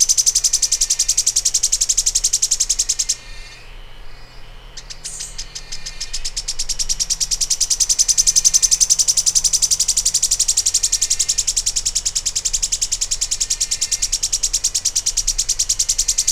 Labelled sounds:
Sharp-tailed Streamcreeper (Lochmias nematura)